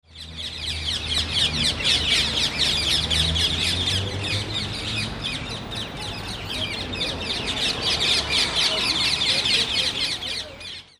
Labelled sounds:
Rose-ringed Parakeet (Psittacula krameri)
- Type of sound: call, flight call
- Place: Le Cannet, Alpes-Maritimes, Provence-Alpes-Côte d'Azur, France
- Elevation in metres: 80
- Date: 2014-01-13 17:14
- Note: 210 together